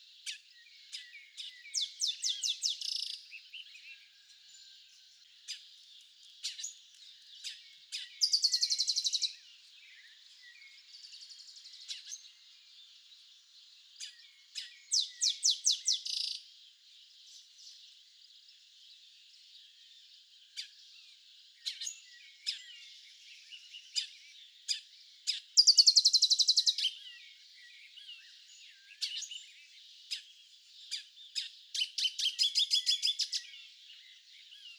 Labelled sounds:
White-throated Towhee (Melozone albicollis)
- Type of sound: song